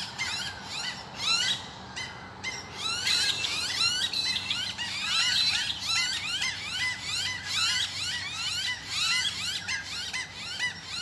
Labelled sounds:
Blue-faced Honeyeater (Entomyzon cyanotis)
- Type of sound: call